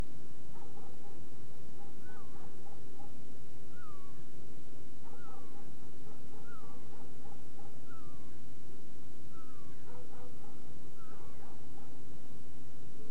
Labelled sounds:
Great Spotted Cuckoo (Clamator glandarius)
- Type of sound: nocturnal flight call
- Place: Solsonès (near Solsona), Lleida, Catalunya, Spain
- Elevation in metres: 700
- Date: 2021-02-12 02:00
- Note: Recorded using SM mini set up for NOCMIG night recording. Suburban habitat with groves and some fields